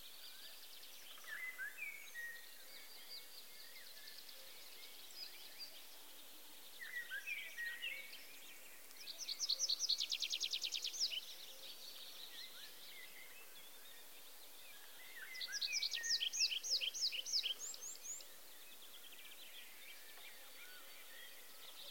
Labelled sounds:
Tree Pipit (Anthus trivialis)
- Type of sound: song